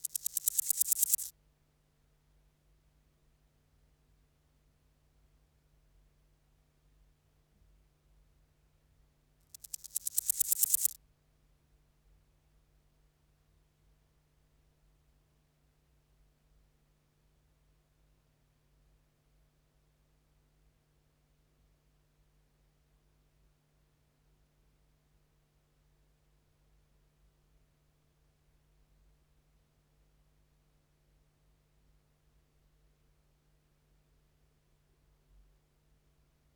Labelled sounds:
Calabrian Gold Grasshopper (Chrysochraon bey-bienkoi)
- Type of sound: calling song